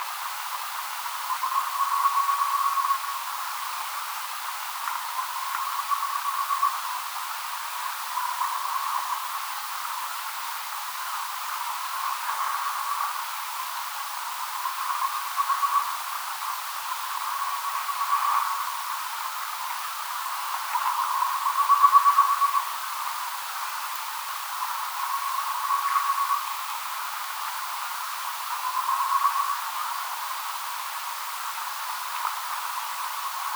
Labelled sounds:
Boreal Owl (Aegolius funereus)
- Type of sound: song
- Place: Pasayten Wilderness, Okanogan County, Washington, United States
- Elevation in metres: 2200
- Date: 2021-10-03 14:22